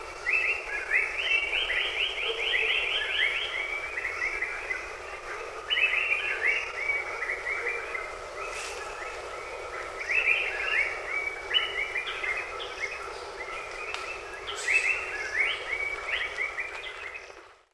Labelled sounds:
Yellow-browed Bulbul (Acritillas indica)
- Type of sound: song
- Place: Gangawatakorale (near Kandy), Kandy, Central Province, Sri Lanka
- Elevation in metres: 600
- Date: 2017-08-25 09:00
- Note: Bird was heard from a distance in tropical forest. Two sounds can be heared: a pleasant 4-tone phrase and a staccato. Does somebody recognise the 4-tone pjiet pjut pjiet pjuuuut?